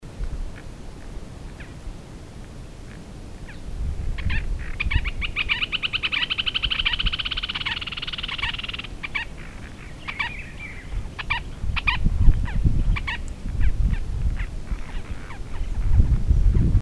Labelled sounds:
Red-shouldered Spinetail (Synallaxis hellmayri)
- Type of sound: call, song
- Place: Canudos, Bahia, Brazil
- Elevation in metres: 400
- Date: 2012-11-25 07:30